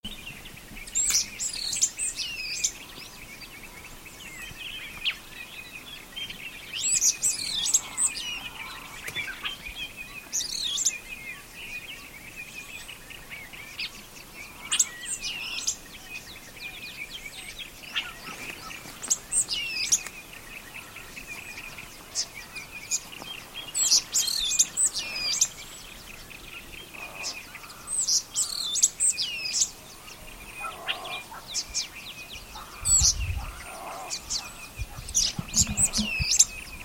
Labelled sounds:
Fiscal Flycatcher (Melaenornis silens)
- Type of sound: song
- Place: Grahamstown, Western District, Eastern Cape, South Africa
- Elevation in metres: 380
- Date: 2016-04-03 10:30
- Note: Bird seen sitting on the top of the tree singing